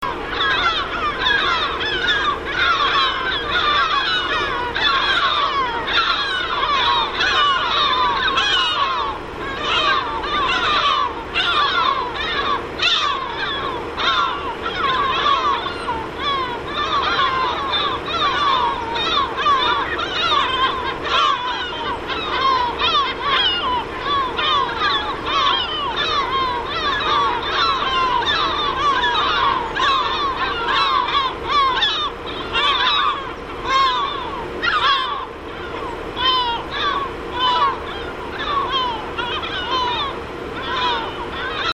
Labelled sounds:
Lesser Black-backed Gull (Larus fuscus)
- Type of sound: alarm call, call, flight call
- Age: adult
- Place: Oldington, Kidderminster, Worcestershire, England, United Kingdom
- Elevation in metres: 40
- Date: 2021-04-17 06:30
- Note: Active breeding colony